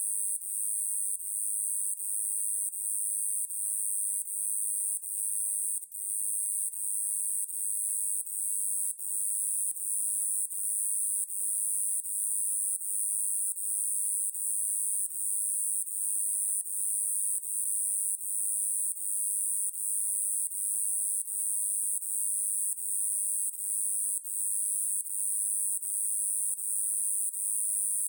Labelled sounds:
Broad-tipped Conehead (Neoconocephalus triops)
- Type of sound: calling song